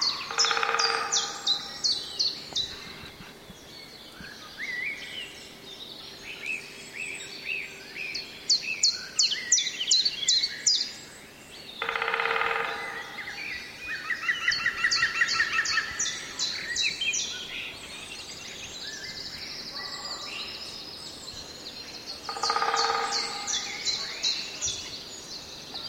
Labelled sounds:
Great Spotted Woodpecker (Dendrocopos major)
- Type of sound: drumming